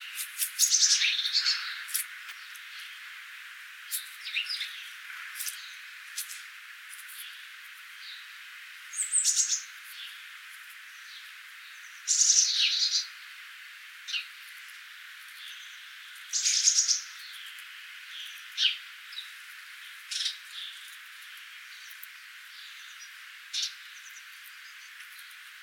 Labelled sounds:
Eurasian Blue Tit (Cyanistes caeruleus)
- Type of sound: alarm call, call
- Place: Augsburg, Vogelmauer 13, Germany
- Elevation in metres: 480
- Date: 2015-03-24
- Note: at my home - in backyard